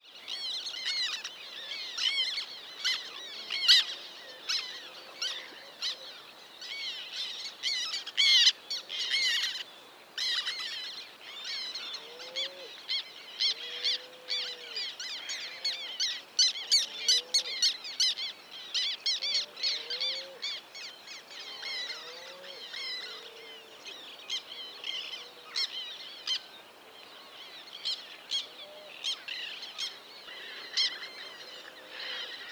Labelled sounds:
Black Tern (Chlidonias niger)
- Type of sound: call, flight call
- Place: Aardlapalu, Kastre Rural Municipality, Tartu maakond, Estonia
- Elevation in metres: 30
- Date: 2021-07-11 06:00
- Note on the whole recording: Kreaa-kik, krek calls. HPF